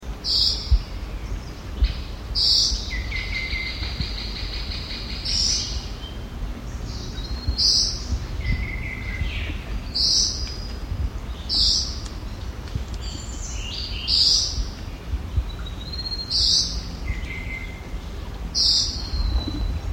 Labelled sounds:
White-crowned Forktail (Enicurus leschenaulti)
- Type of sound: song
- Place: Doi Inthanon, Thailand
- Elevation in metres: 2500
- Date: 1994-12-28 10:30